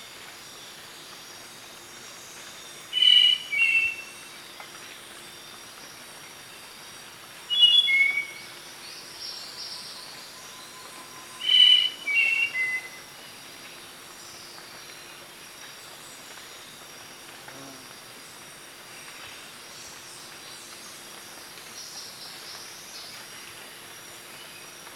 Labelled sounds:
Speckled Nightingale-Thrush (Catharus maculatus)
- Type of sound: song